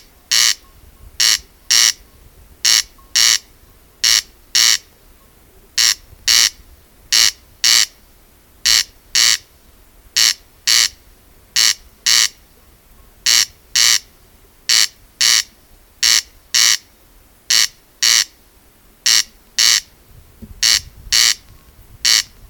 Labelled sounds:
Corn Crake (Crex crex)
- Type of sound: song